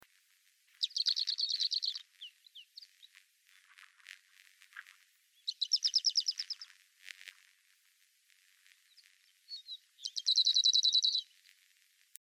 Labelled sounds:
Cirl Bunting (Emberiza cirlus)
- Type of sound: song
- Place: Tafraout N'Lakhsass, Province de Tiznit, Guelmim-Oued Noun, Morocco
- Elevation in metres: 950
- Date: 2020-03-05 14:30
- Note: I am not sure if even this recording is from this place. It was in this date and place folder, no record about sp. but song of Cirl Bunting Editing: High-pass filter, some amplification, noise reduction. Equipment: Probably sound captured from a video with Canon SX60 HS